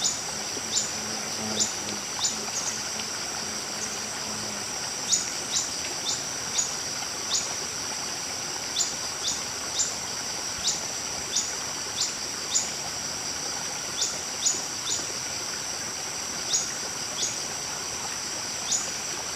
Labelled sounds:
Fork-tailed Sunbird (Aethopyga christinae)
- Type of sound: call